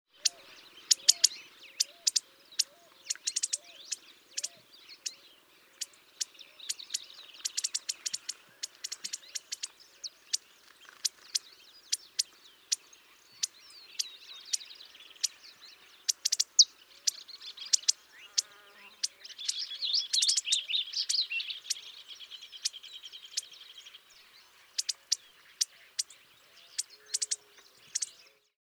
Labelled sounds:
Black-capped Warbling Finch (Microspingus melanoleucus)
- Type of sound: call
- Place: Miramar east side, Córdoba, Argentina
- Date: 2013-10-27 11:00